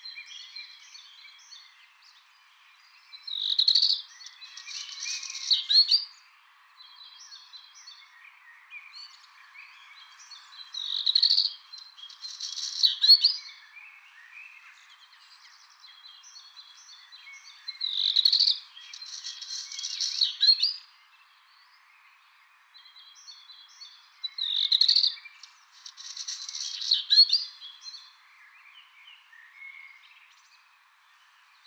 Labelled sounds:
Black Redstart (Phoenicurus ochruros)
- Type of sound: song